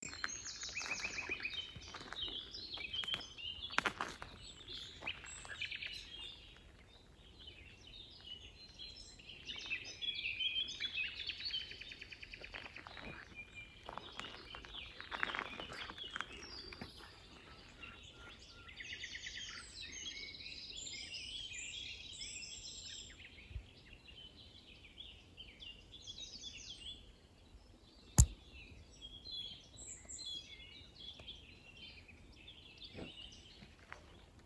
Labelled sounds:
Common Nightingale (Luscinia megarhynchos)
- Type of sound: song
- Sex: male
- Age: adult
- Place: Great Britain (near Whiteley), Hampshire, England, United Kingdom
- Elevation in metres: 30
- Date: 2020-05-20 12:00